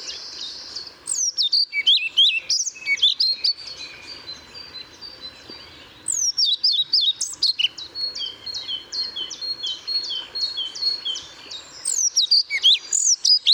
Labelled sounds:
European Pied Flycatcher (Ficedula hypoleuca)
- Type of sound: song